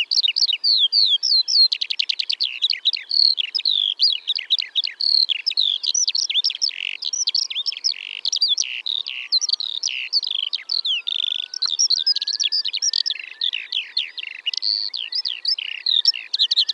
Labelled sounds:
Eurasian Skylark (Alauda arvensis)
- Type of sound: song